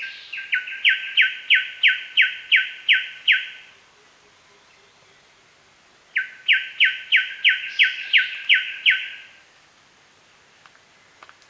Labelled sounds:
Pin-striped Tit-Babbler (Mixornis gularis)